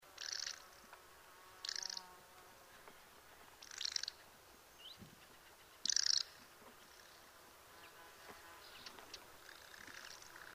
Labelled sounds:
Mistle Thrush (Turdus viscivorus)
- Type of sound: flight call
- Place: Collet blanc, Ulldemolins, Priorat, Catalunya, Spain
- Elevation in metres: 750
- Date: 2015-08-19 08:53